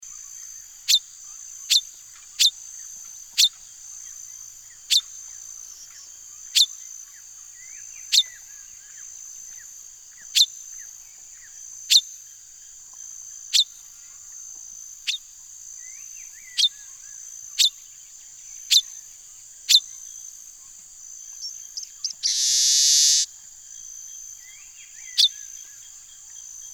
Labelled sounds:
Red-breasted Blackbird (Leistes militaris)
- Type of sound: call, song
- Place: Mitu, Vaupes, Colombia
- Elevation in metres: 190
- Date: 2011-06-11 17:00
- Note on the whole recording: natural vocalization; the last song in the cut given in a flight display where the bird flew steeply into the air, and at the peak of the flight gave the song as it descended